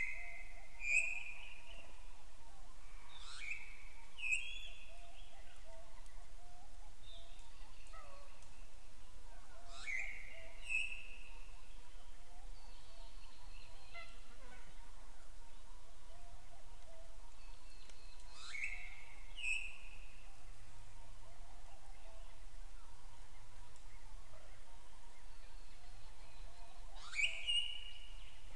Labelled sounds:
Pied Butcherbird (Cracticus nigrogularis)
- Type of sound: call